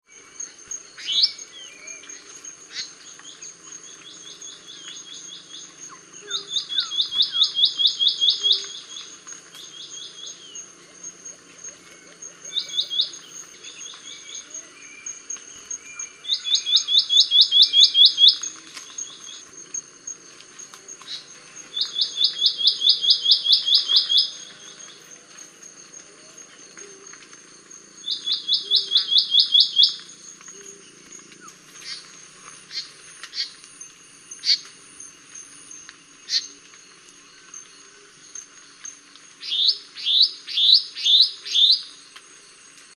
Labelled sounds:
Biak Black Flycatcher (Myiagra atra)
- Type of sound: call
- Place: Biak Island, Papua, Indonesia
- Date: 2009-08-07